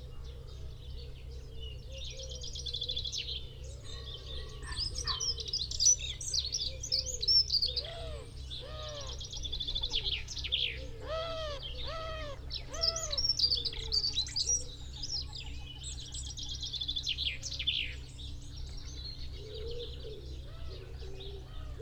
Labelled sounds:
Common Chaffinch (Fringilla coelebs)
- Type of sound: song